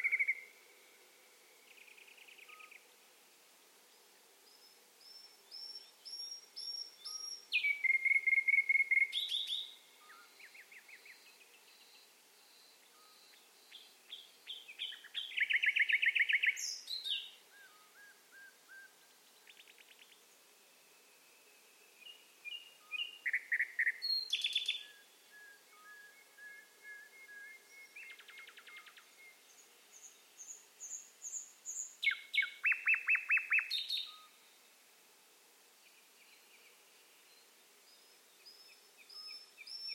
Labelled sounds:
Common Nightingale (Luscinia megarhynchos)
- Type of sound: song